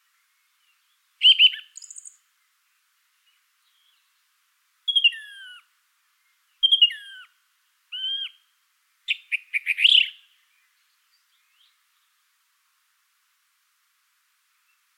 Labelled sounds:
Song Thrush (Turdus philomelos)
- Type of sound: song